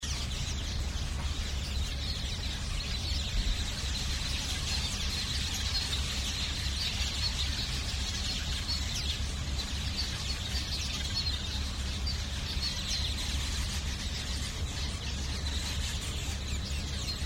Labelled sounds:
Lesser Masked Weaver (Ploceus intermedius)
- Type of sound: song
- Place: Mashatu Game Reserve, Botswana
- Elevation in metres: 588
- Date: 2008-11-14 11:30
- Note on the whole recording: Flock of about 50 males displaying or building nests